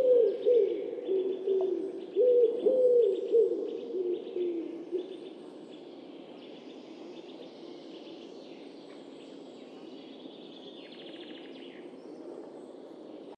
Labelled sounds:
Common Wood Pigeon (Columba palumbus)
- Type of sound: song